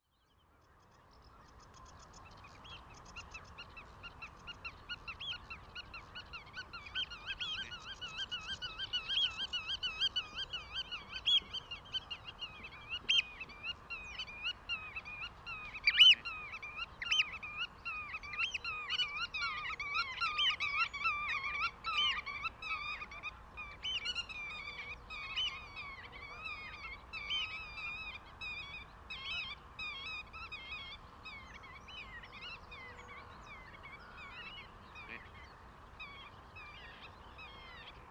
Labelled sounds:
Black-tailed Godwit (Limosa limosa)
- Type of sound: call, flight call, song
- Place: Benschop, Lopik, Utrecht, Netherlands
- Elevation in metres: 0
- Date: 2023-05-15 07:02